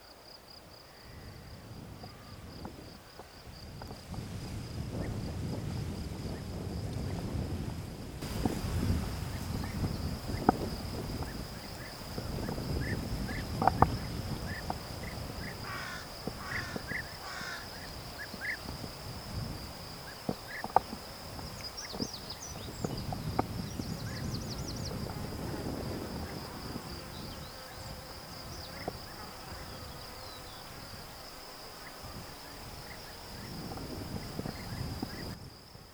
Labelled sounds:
European Bee-eater (Merops apiaster)
- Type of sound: flight call